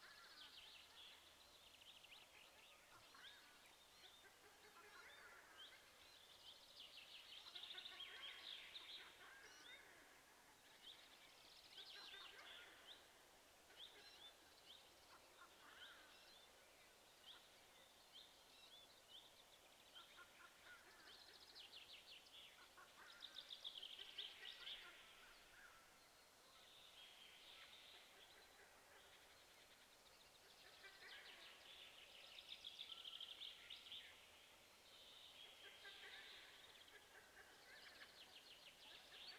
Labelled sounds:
Black Grouse (Lyrurus tetrix)
- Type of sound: call